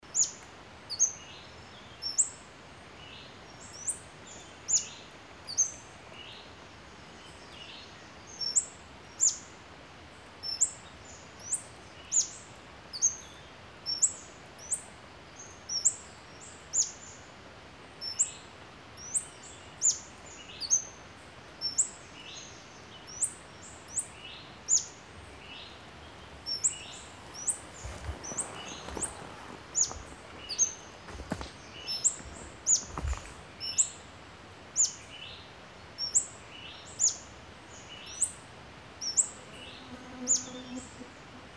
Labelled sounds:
Tourmaline Sunangel (Heliangelus exortis)
- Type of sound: song
- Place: Clarita Botero, Ibagué, Tolima, Colombia
- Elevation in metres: 1600
- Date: 2013-06-09 10:35